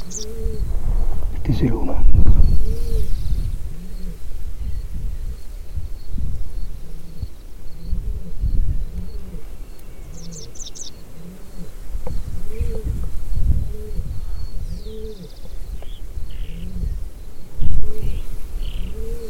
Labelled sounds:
Greater Yellow Finch (Sicalis auriventris)
- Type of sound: song
- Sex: male
- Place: Cerro Curamalal (Serranías de Ventania), Pdo. Saavedra, Pcia. Buenos Aires, Argentina
- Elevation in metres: 956
- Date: 2015-11-30 10:00
- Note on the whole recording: Sicalis holmbergi: Ind 3 BLL483-01A (cont. in B,C). Lopez-Lanus (2017) A new species of Yellow-Finch (Thraupidae: Sicalis) from